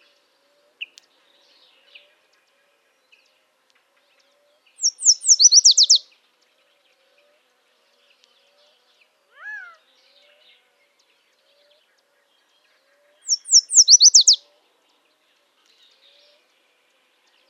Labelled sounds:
American Yellow Warbler (Setophaga aestiva)
- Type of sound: song